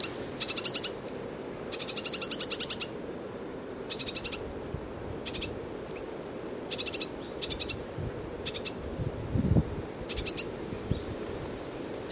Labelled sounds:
Grey Sunbird (Cyanomitra veroxii)
- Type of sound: alarm call
- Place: Nahoon Nature Reserve, South Africa
- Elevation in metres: 10
- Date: 2015-06-02 09:30
- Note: Alarm call given from the canopy of forest